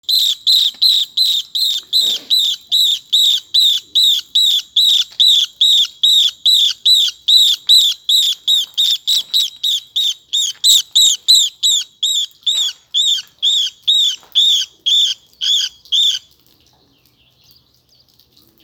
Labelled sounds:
Pallid Swift (Apus pallidus)
- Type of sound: alarm call
- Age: adult
- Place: El Khroub, El Khroub, Constantine Province, Algeria
- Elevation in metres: 800
- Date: 2023-05-13 07:00
- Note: Cri d'un individu